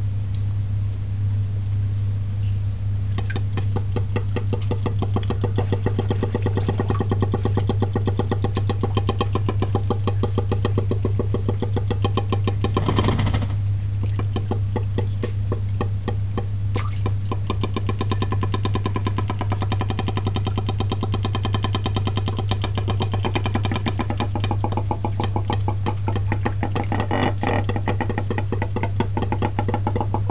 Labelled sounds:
Spotted Shag (Phalacrocorax punctatus)